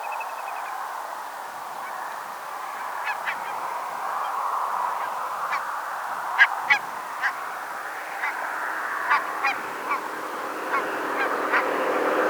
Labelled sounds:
Barnacle Goose (Branta leucopsis)
- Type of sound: flight call
- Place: Eastern Region, Iceland
- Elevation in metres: 10
- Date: 2018-08-09 19:00